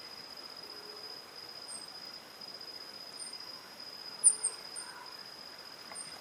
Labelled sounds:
Blue Dacnis (Dacnis cayana)
- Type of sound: call
- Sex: male
- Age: adult
- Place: Cristianópolis, Fazenda Marco Polo - Goiás, Brazil
- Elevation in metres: 800
- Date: 2022-07-09 17:29